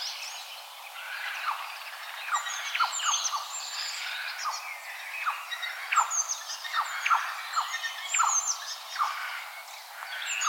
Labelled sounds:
Eurasian Jay (Garrulus glandarius)
- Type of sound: spring calls